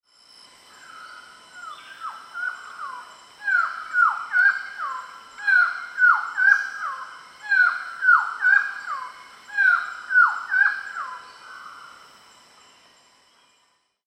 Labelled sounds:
New Guinea Friarbird (Philemon novaeguineae)
- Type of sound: song
- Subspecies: jobiensis
- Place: Nekiei, Wario River, East Sepik Province, Papua New Guinea
- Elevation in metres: 100
- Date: 2011-02-26 11:20